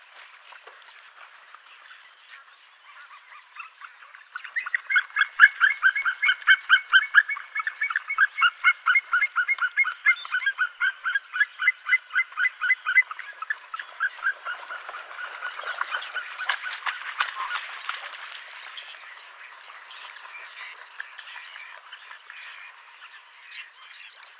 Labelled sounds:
White-tailed Eagle (Haliaeetus albicilla)
- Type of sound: song
- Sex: female, male
- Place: Comuna Pardina, Județul Tulcea, Romania
- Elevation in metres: 0
- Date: 2014-06-26 15:00